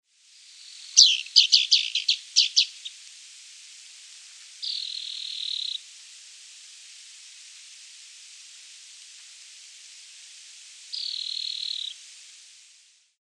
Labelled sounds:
Tufted Tit-Tyrant (Anairetes parulus)
- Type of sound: song
- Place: Quebrada de Paposo, Antofagasta, II Region, Chile
- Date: 2001-07-23